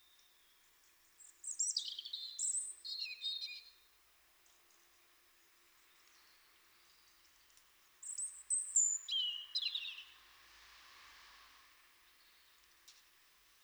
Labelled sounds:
European Robin (Erithacus rubecula)